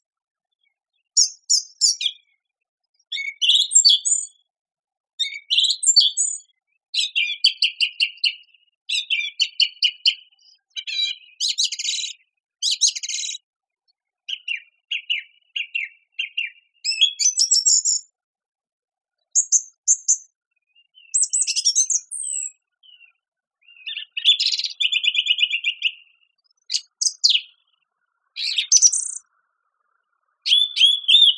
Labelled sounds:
Song Thrush (Turdus philomelos)
- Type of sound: song